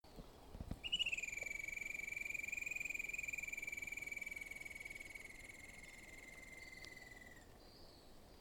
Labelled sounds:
Yellow-billed Kingfisher (Syma torotoro)
- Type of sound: call
- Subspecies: flavirostris
- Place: Mango Farm Dam, Lockhart, Lockhart River Aboriginal Shire, Queensland, Australia
- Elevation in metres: 40
- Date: 2021-11-29 07:00